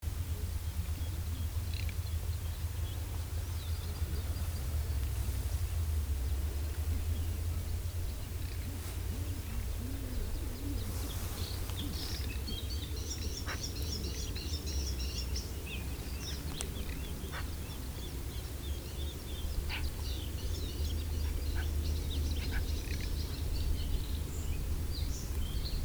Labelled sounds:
Garganey (Spatula querquedula)
- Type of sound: flight call
- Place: Khromtau District, Aktobe, Kazakhstan
- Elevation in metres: 260
- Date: 2014-04-27 20:00